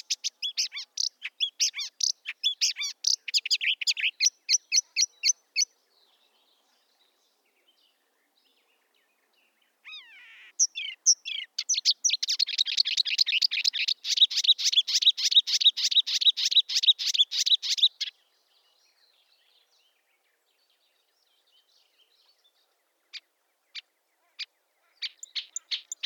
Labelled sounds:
Marsh Warbler (Acrocephalus palustris)
- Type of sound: song